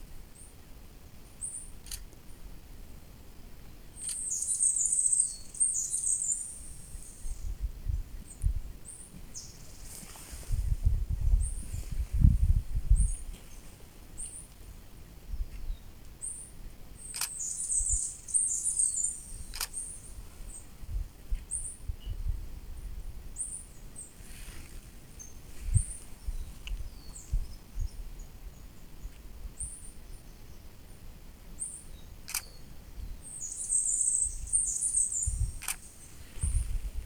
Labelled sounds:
Slaty Finch (Haplospiza rustica)